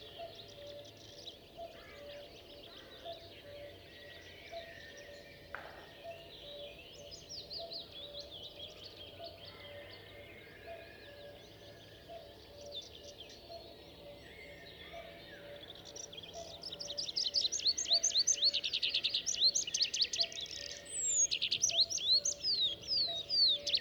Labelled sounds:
Tree Pipit (Anthus trivialis)
- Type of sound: song